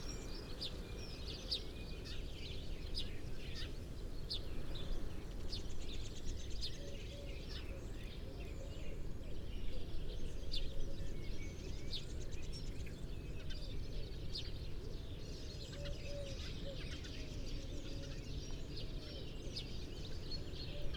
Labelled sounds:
Eurasian Tree Sparrow (Passer montanus)
- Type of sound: call